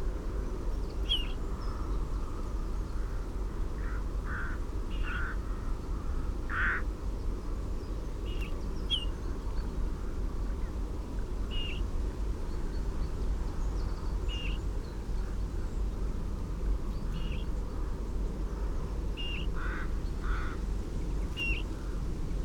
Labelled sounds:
Eurasian Bullfinch (Pyrrhula pyrrhula)
- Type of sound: call